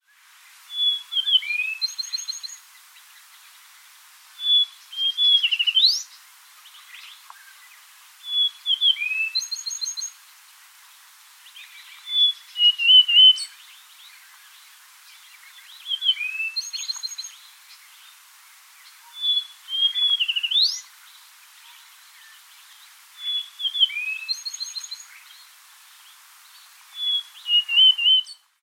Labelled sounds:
Brown Scrub Robin (Cercotrichas signata)
- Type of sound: song
- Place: San Souci, Alexandria, Eastern Cape, South Africa
- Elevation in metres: 240
- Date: 2017-07-15 09:36
- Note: Calling from low dune forest